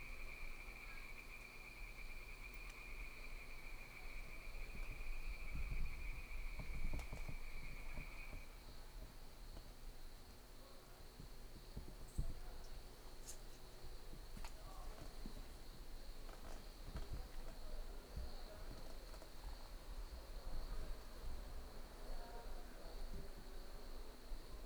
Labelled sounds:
Italian Ornate Bush-cricket (Metaplastes pulchripennis)
- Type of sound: calling song